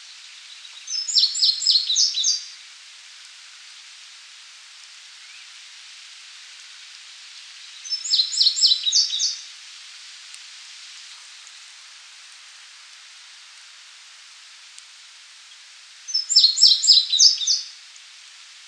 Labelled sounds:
Indigo Bunting (Passerina cyanea)
- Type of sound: song
- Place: Gene Howe WMA, Canadian, Hemphill, Texas, United States
- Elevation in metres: 700
- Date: 2011-05-26 15:54
- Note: Same bird as XC123896, but slightly different song than I recorded a few minutes later